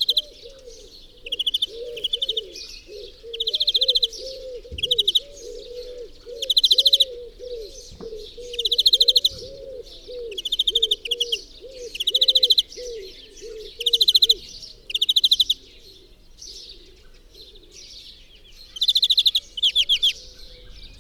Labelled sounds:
European Greenfinch (Chloris chloris)
- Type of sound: song